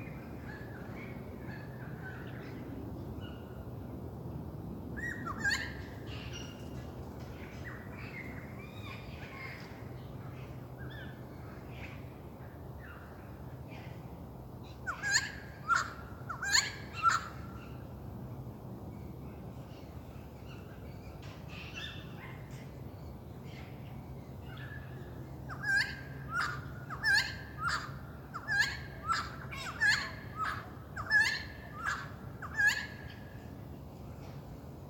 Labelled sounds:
Helmeted Friarbird (Philemon buceroides)
- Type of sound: call